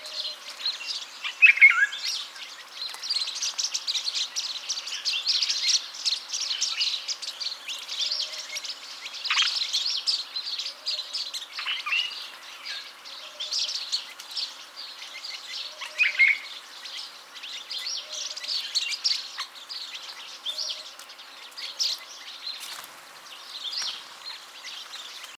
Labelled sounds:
Orange River White-eye (Zosterops pallidus)